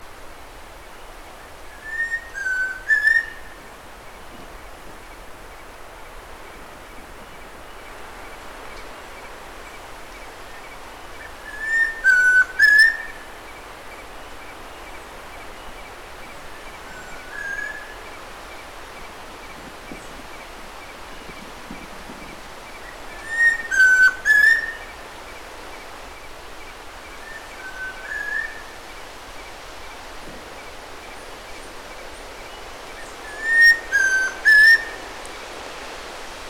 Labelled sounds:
Chestnut-crowned Antpitta (Grallaria ruficapilla)
- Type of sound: song
- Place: Dinira National Park, Lara 2400 -, Venezuela
- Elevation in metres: 2600
- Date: 2000-07-24 11:00